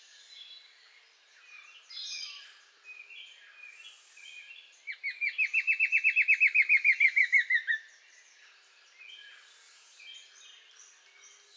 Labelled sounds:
Ivory-billed Woodcreeper (Xiphorhynchus flavigaster)
- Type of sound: song